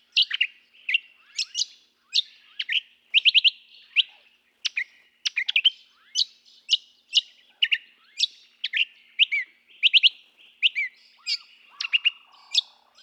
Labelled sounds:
Brown Honeyeater (Lichmera indistincta)
- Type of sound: song